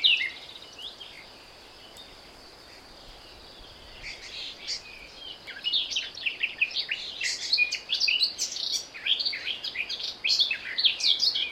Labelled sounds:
Eurasian Blackcap (Sylvia atricapilla)
- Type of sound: song